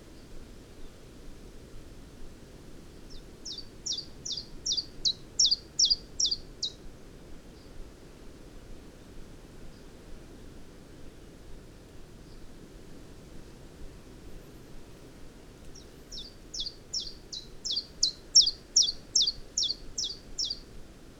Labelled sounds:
Common Chiffchaff (Phylloscopus collybita)
- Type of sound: song